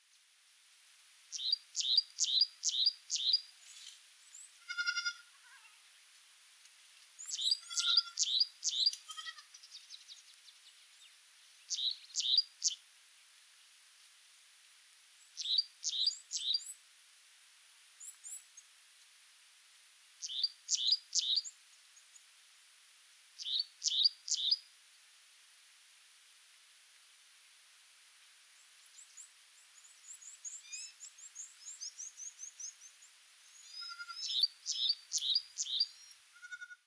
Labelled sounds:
Tawny-flanked Prinia (Prinia subflava)
- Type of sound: song
- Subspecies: subflava
- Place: Lompoul, Louga Region, Senegal
- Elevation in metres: 20
- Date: 2017-01-04 09:00